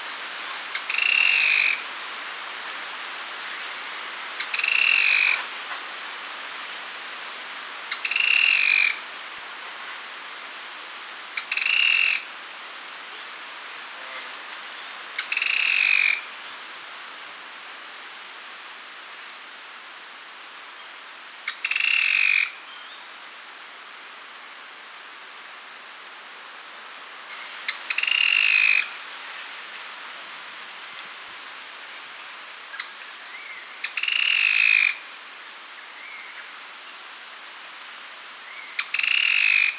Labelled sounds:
Snethlage's Tody-Tyrant (Hemitriccus minor)